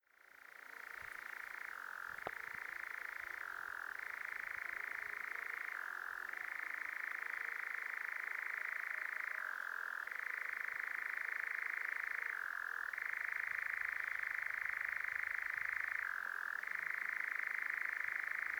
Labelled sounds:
European Nightjar (Caprimulgus europaeus)
- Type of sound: song
- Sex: male
- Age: adult
- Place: Hel, Powiat pucki, Pomorskie, Poland
- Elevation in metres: 0
- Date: 2021-06-21 21:45
- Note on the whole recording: HPF 800 Hz, 12dB